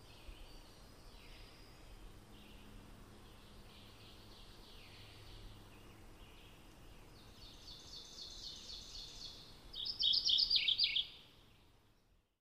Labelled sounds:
Mourning Warbler (Geothlypis philadelphia)
- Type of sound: song